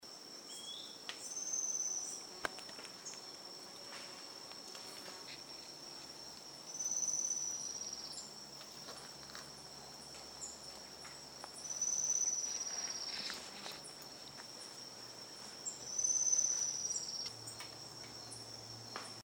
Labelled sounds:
Ornate Stipplethroat (Epinecrophylla ornata)
- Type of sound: song
- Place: Brisas, Colombia
- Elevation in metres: 1400
- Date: 2021-11-02 17:30